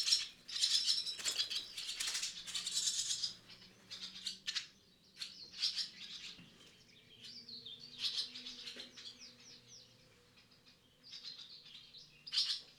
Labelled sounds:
Barn Swallow (Hirundo rustica)